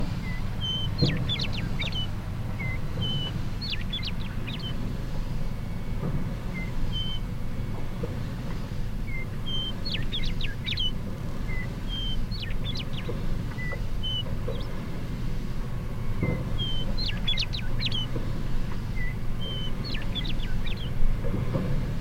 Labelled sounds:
Western Meadowlark (Sturnella neglecta)
- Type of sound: song
- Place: Ethridge, Toole County, Montana, United States
- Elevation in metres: 1100
- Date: 2016-09-26 10:08